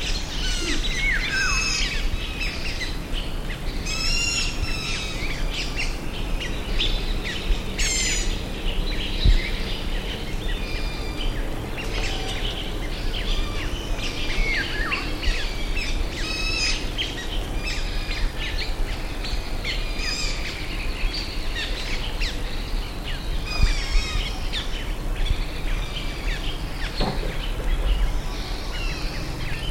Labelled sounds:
Black Bulbul (Hypsipetes leucocephalus)
- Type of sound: call